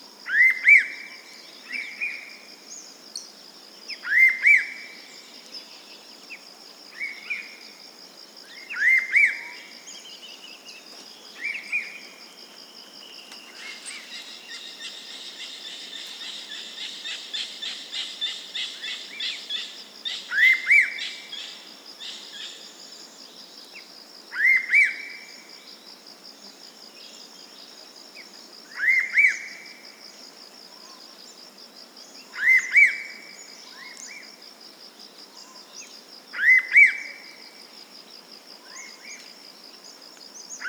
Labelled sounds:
Ornate Pitta (Pitta concinna)
- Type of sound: song